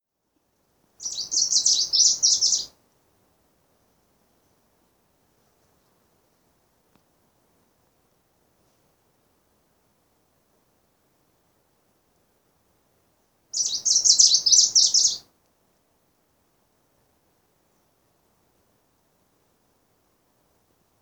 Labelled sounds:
Green Warbler (Phylloscopus nitidus)
- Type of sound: song
- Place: Mestia, Samegrelo-Zemo Svaneti, Georgia
- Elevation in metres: 1400
- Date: 2014-08-27 08:30
- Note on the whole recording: Record with samsung S4 + tape a talk appli + audacity